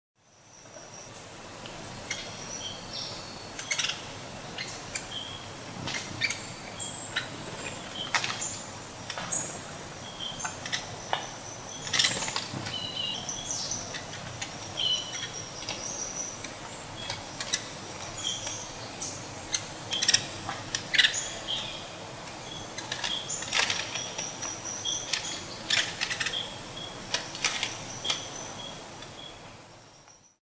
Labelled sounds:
Yellow-vented Woodpecker (Veniliornis dignus)
- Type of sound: call
- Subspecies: dignus
- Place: Esmeraldas: San Vicente Alto, Cordillera de Lachas, Cotacachi-Cayapas Ecological Reserve, Ecuador
- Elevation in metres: 1750
- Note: Moore et al. 2013: Bird Sounds of Ecuador DVD Pair in mixed-species flock